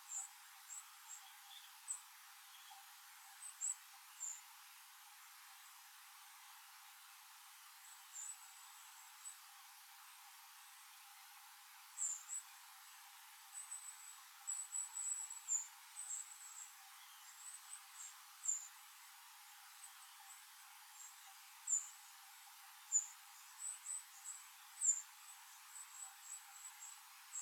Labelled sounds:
Long-tailed Tit (Aegithalos caudatus)
- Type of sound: call